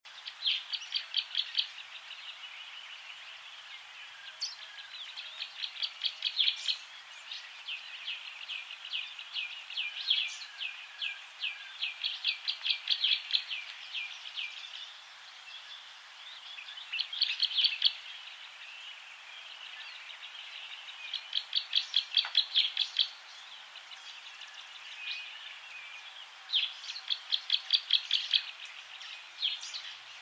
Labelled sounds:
Grey-backed Camaroptera (Camaroptera brevicaudata)
- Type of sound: song
- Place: Maasai lodge, Nairobi, Kenya
- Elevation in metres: 1600
- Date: 2011-11-27 06:00
- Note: Zoom H4n Røde VideoMic